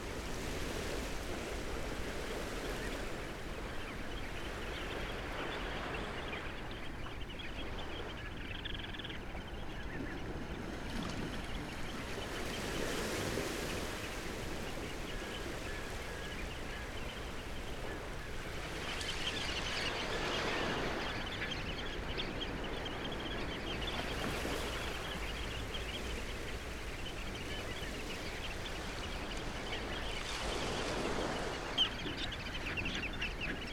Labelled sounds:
Sanderling (Calidris alba)
- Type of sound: call